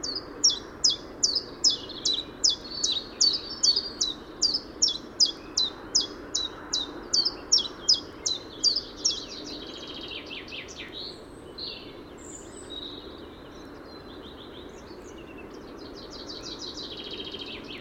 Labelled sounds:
Common Chiffchaff (Phylloscopus collybita)
- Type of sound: song